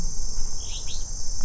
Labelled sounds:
Alder Flycatcher (Empidonax alnorum)
- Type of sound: song
- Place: 1 (near Elm Grove), Bossier Parish, Louisiana, United States
- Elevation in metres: 40
- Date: 2013-08-09 07:19
- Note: Same as XC215898 Cut just after